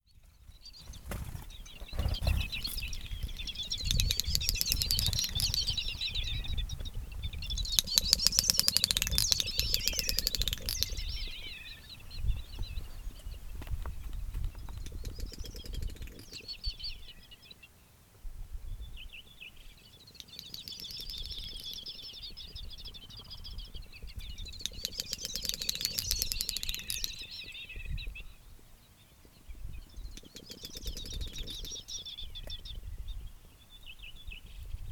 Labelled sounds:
Great Snipe (Gallinago media)
- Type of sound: song
- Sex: male
- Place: Levanger, Nord-Trøndelag, Norway
- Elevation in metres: 460
- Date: 2015-06-22 01:00
- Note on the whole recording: 10-12 birds lekking